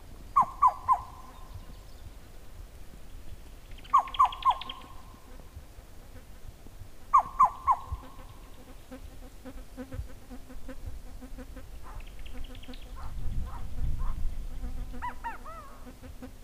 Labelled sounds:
Madagascar Cuckoo (Cuculus rochii)
- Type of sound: call, song
- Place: Ankarafantsika NP, Mahajanga, Madagascar
- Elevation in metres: 90
- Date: 2023-10-09 08:00